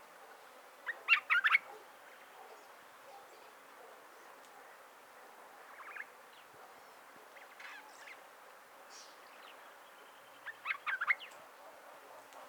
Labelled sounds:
Dark-capped Bulbul (Pycnonotus tricolor)
- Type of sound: subsong
- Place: Mpala Research Centre Campsite, Laikipia County, Kenya
- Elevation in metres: 1700
- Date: 2022-08-26 07:00